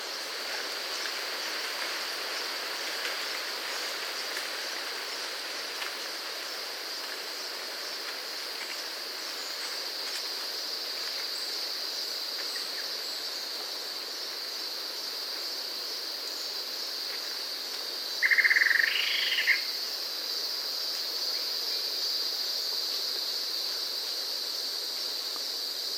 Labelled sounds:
Rusty-winged Antwren (Herpsilochmus frater)
- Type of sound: song